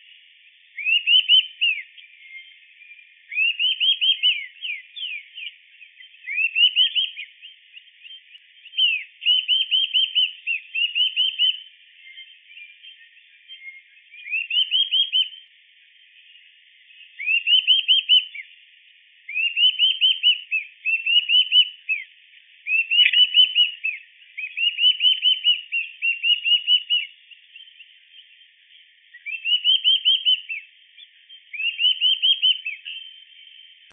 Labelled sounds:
Sibilant Sirystes (Sirystes sibilator)
- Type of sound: song